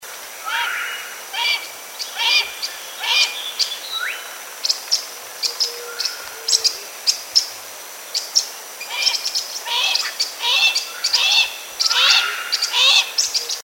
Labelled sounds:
Harris's Hawk (Parabuteo unicinctus)
- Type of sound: call
- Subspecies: harrisi
- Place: Jorupe reserve, east of Macará, Loja, Ecuador
- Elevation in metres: 550
- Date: 2003-01-25 17:00